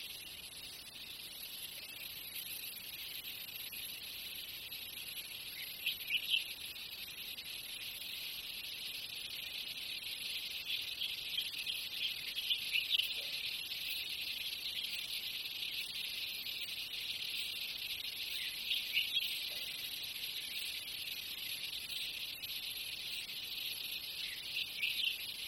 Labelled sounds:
Black-crested Bulbul (Rubigula flaviventris)
- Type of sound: song